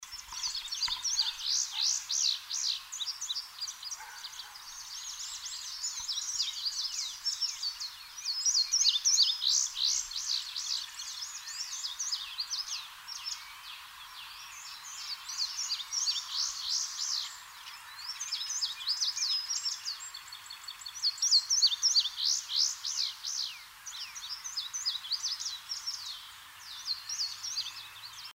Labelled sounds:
Indigo Bunting (Passerina cyanea)
- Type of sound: song
- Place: Arburetum, Lexington, Fayette County, Kentucky, United States
- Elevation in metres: 320
- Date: 2015-05-05